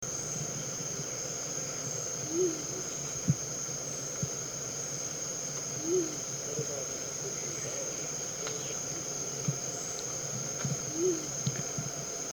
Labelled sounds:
Red-naped Fruit Dove (Ptilinopus dohertyi)
- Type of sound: call
- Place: Km 70, Lewa-Waikabubak Hwy, Sumba, Indonesia
- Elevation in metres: 650
- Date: 2015-08-10 10:00